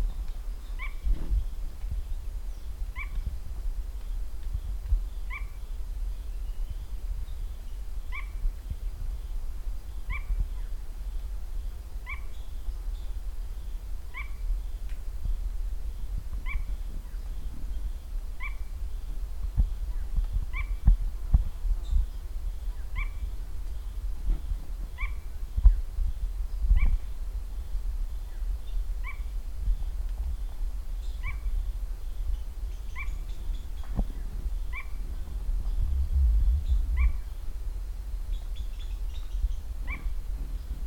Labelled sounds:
Rufous-vented Tapaculo (Scytalopus femoralis)
- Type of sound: call